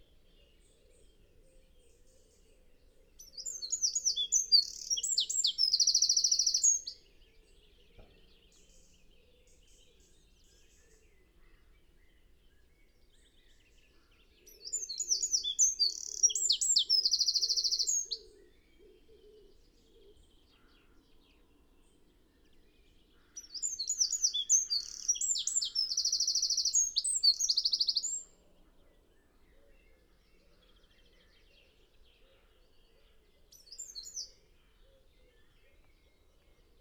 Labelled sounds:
Eurasian Wren (Troglodytes troglodytes)
- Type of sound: song